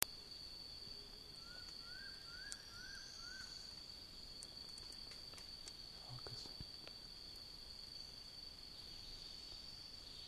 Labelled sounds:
Fasciated Antshrike (Cymbilaimus lineatus)
- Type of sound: song
- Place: Santa Cecilia, Serrania de San Lucas, Colombia
- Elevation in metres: 1550
- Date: 2010-01-10 06:30